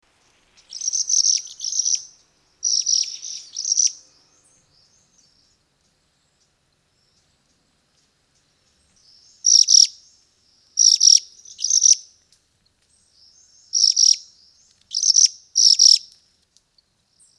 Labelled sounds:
Ryukyu Minivet (Pericrocotus tegimae)
- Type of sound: song
- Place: Fushigawa Dam area, Okinawa Prefecture, Japan
- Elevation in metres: 140
- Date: 2013-12-10 15:00
- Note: response to playback from a pair of birds perched on the tops of tall trees in tall, dense subtropical forest